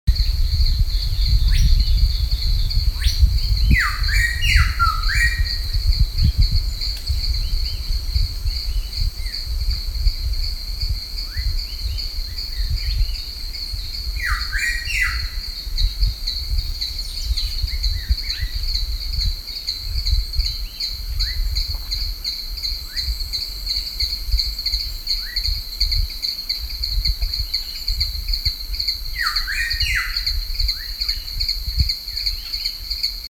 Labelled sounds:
Pollen's Vanga (Xenopirostris polleni)
- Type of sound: call, song
- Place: Ranomafana, Vatovavy-Fitovinany, Fianarantsoa Province, Madagascar
- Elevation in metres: 1000
- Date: 2021-01-16 10:50